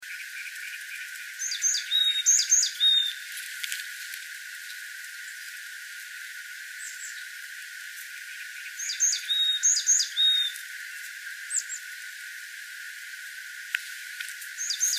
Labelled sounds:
Varied Tit (Sittiparus varius)
- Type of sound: song
- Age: adult
- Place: Inwangsan Trail, Seoul, South Korea
- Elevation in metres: 110
- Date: 2016-04-01 08:58
- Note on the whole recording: Heavy filtering to allow song to be audible with Seoul road noise etc. Recorded with iPhone SE